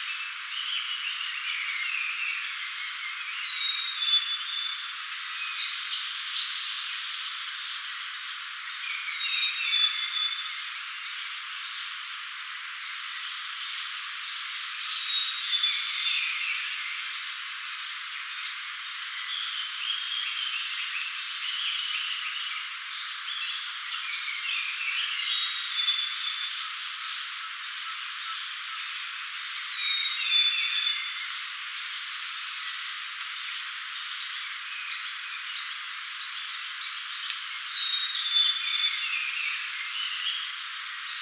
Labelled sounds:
Swynnerton's Robin (Swynnertonia swynnertoni)